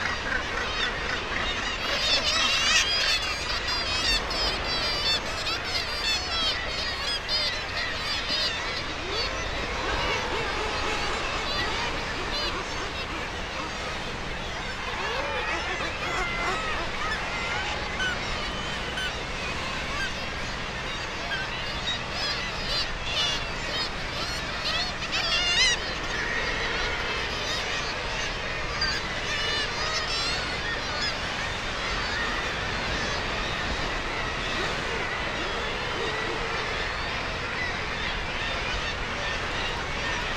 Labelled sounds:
Black-legged Kittiwake (Rissa tridactyla)